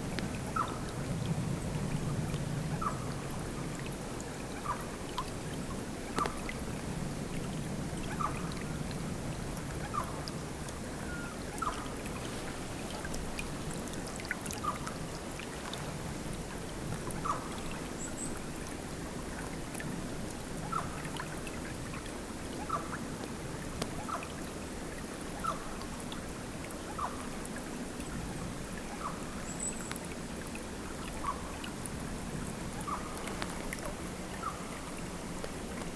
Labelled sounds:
Eurasian Jay (Garrulus glandarius)
- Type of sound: song